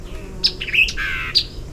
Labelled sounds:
Thick-billed Vireo (Vireo crassirostris)
- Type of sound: song
- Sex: male
- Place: San Salvador, Bahamas
- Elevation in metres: 0
- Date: 2011-11-27